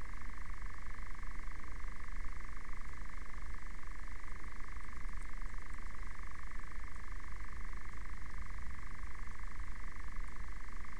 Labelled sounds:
European Nightjar (Caprimulgus europaeus)
- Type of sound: song